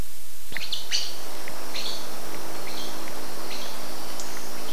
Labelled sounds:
Blue-headed Parrot (Pionus menstruus)
- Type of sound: call, song
- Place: Parque Regional Barbas-Bremen, Filandia, Quindio. Sector Barbas, Colombia
- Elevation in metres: 1800
- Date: 2008-01-16 11:20